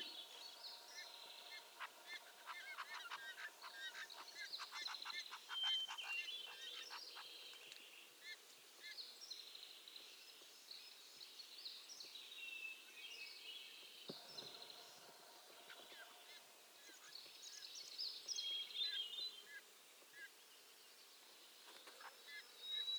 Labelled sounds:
Steller's Jay (Cyanocitta stelleri)
- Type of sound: call